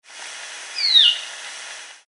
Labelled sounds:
Band-tailed Manakin (Pipra fasciicauda)
- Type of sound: song
- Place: Yacutinga Lodge, Misiones, Argentina